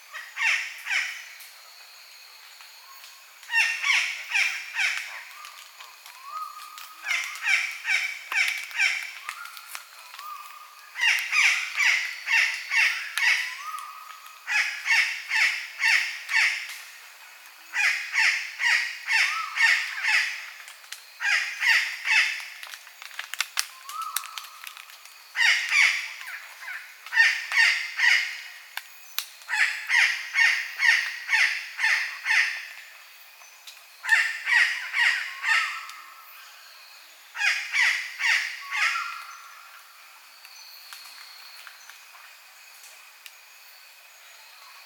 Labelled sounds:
Blue-backed Parrot (Tanygnathus sumatranus)
- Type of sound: call